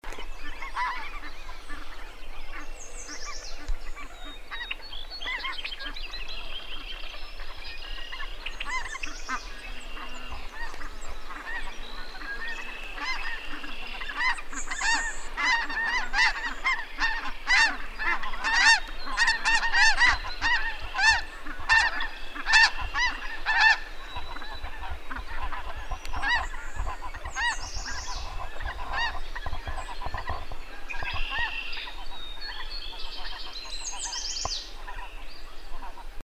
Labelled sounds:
Snow Goose (Anser caerulescens)
- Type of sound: call
- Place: 3 km south of Fishing Lake, SK, Canada
- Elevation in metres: 3
- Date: 2013-05-18 07:51